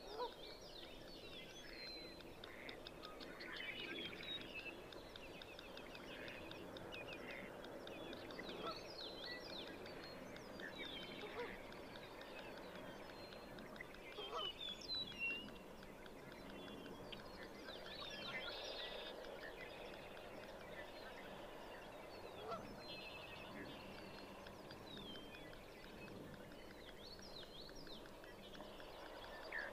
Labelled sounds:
Yellow Rail (Coturnicops noveboracensis)
- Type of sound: song